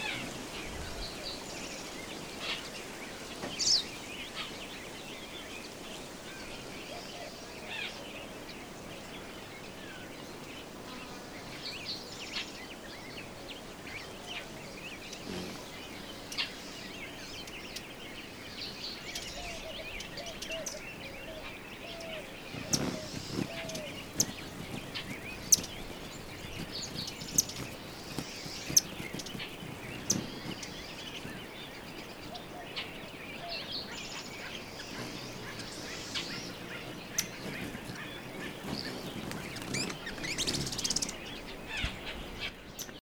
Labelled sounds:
Rivoli's Hummingbird (Eugenes fulgens)
- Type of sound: call